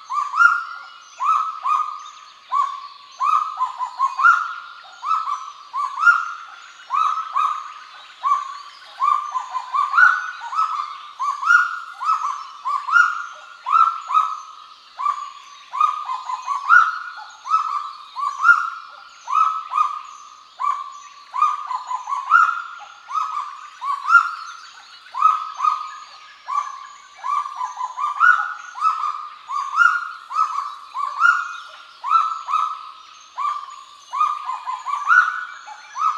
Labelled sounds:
Kagu (Rhynochetos jubatus)
- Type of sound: song